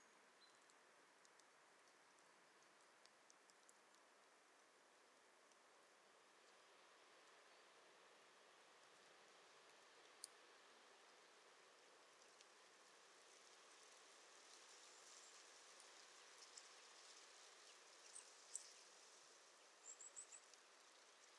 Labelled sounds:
Hazel Grouse (Tetrastes bonasia)
- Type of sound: song